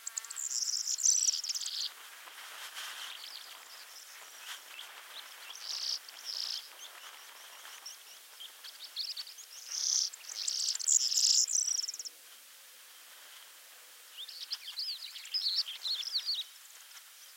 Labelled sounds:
Calandra Lark (Melanocorypha calandra)